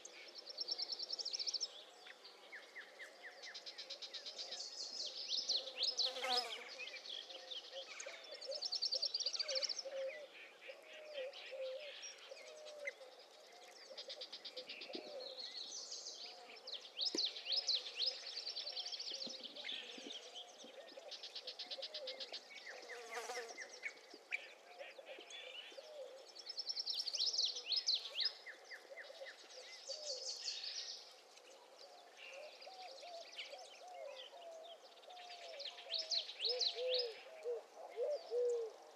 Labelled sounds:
Eurasian Collared Dove (Streptopelia decaocto)
- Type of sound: song